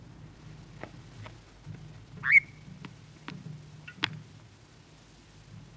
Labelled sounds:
European Nightjar (Caprimulgus europaeus)
- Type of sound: flight call
- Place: Sjulsarvet, Falun, Sweden
- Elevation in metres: 260
- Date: 1978-05-29 22:00
- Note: Flying close to me at a felling with a few trees. Warm night, no wind. (Old tape recording.)